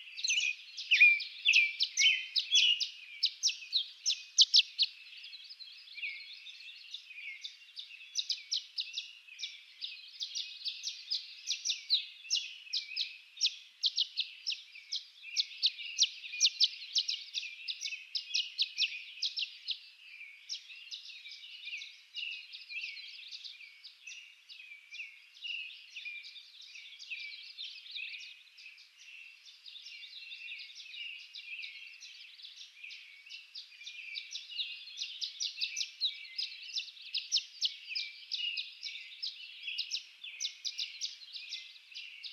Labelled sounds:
Violet-green Swallow (Tachycineta thalassina)
- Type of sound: flight call